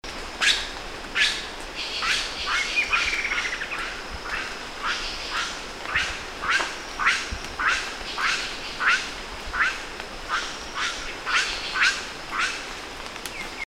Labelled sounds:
Red-rumped Cacique (Cacicus haemorrhous)
- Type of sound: song
- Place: Ibirapitanga, Ibirapitanga, Bahia, Brazil
- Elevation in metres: 110
- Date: 2015-10-30 07:00